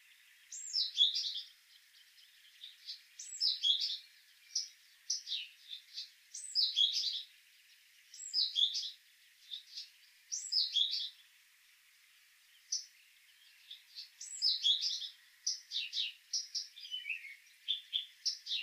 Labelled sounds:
Blyth's Reed Warbler (Acrocephalus dumetorum)
- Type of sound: song